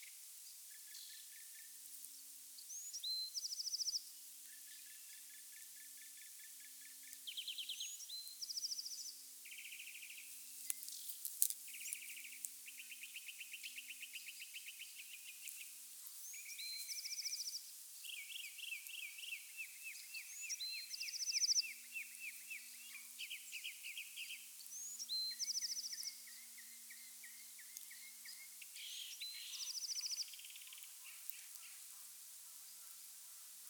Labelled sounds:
Northern Mockingbird (Mimus polyglottos)
- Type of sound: song